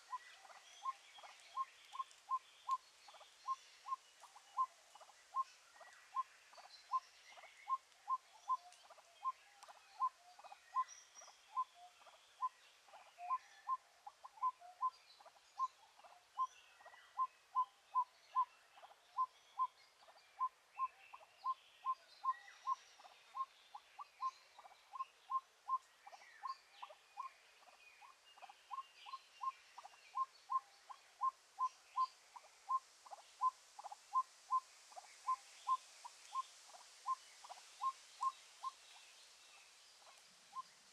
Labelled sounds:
White-breasted Waterhen (Amaurornis phoenicurus)
- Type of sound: song